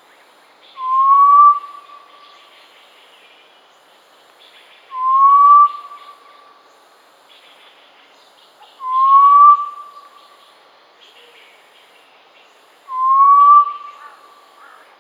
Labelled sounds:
Hill Partridge (Arborophila torqueola)
- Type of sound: song